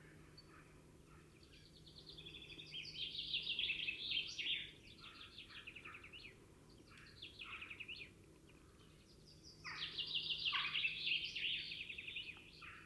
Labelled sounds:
Black Woodpecker (Dryocopus martius)